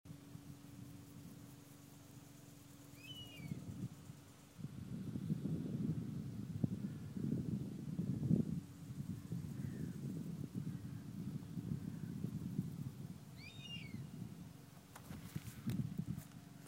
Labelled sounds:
European Honey Buzzard (Pernis apivorus)
- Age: juvenile
- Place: Schaffhausen, Switzerland
- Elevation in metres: 450
- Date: 2011-08-15 15:00